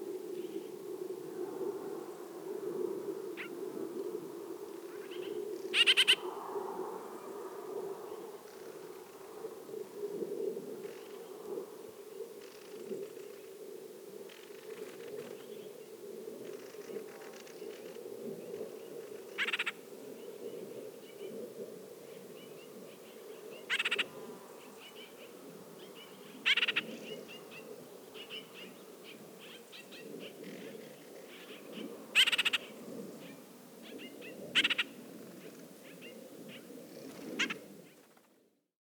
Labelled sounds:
White-winged Grosbeak (Mycerobas carnipes)
- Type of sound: call